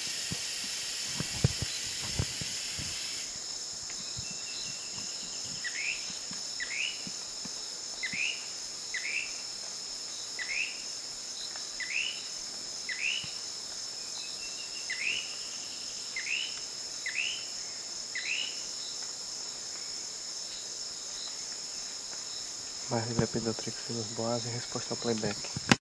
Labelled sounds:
Golden-crowned Manakin (Lepidothrix vilasboasi)
- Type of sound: call